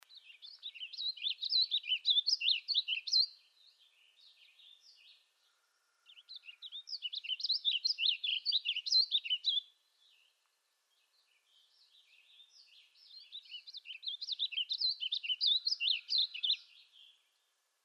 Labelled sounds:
Warbling Vireo (Vireo gilvus)
- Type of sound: song
- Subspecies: brewsteri
- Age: adult
- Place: Snake Creek, Great Basin N.P., Nevada, United States
- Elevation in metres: 2000
- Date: 2018-06-09 05:15
- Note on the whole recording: counter-singing to another one four or five riparian trees away--they are densely packed in here; some rather long songs early this morning; song at 0:40 really did grow in volume; individual no 2 recorded on this date